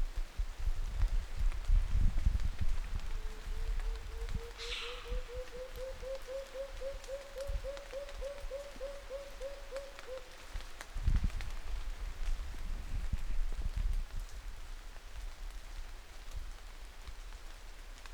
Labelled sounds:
Black-throated Huet-huet (Pteroptochos tarnii)